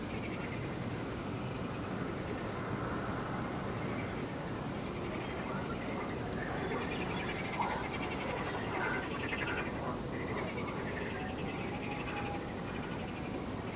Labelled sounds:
Marsh Warbler (Acrocephalus palustris)
- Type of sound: nocturnal flight call
- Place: Moeskroen, Henegouwen, Waals Gewest, Belgium
- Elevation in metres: 30
- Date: 2020-05-22 02:23